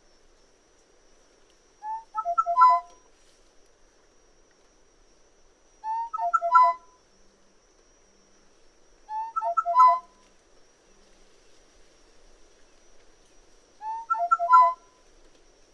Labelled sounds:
Tropical Boubou (Laniarius major)
- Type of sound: song